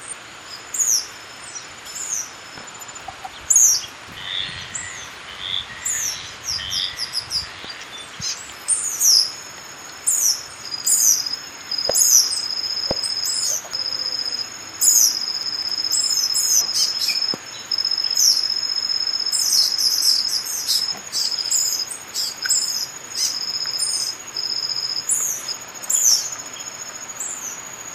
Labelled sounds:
Variegated Flycatcher (Empidonomus varius)
- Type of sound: song
- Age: adult
- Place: Aparecida de Goiânia, Goiás - Serra das areias, Brazil
- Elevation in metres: 1000
- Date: 2020-12-23 9:02